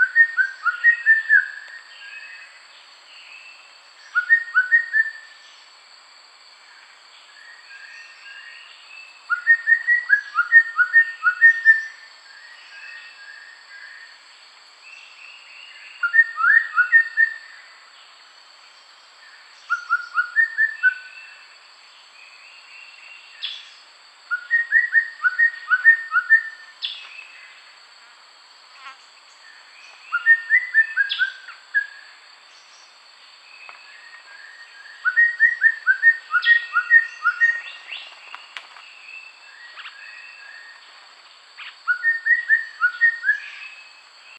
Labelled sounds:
Greater Racket-tailed Drongo (Dicrurus paradiseus)
- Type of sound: song